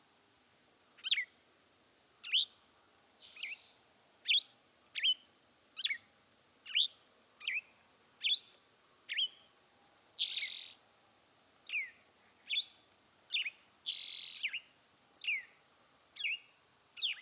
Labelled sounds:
Grey Vireo (Vireo vicinior)